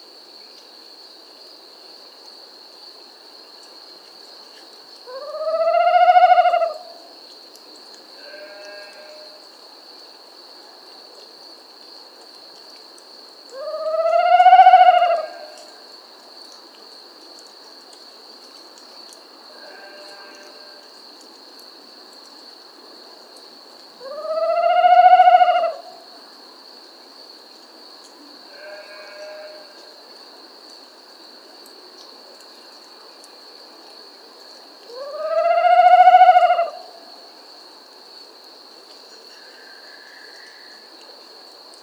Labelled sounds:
Tawny Owl (Strix aluco)
- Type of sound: song